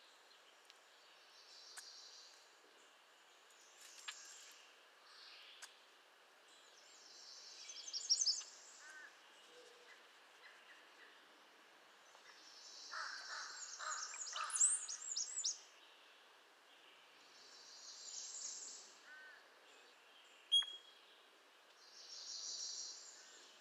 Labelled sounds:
Brown-headed Cowbird (Molothrus ater)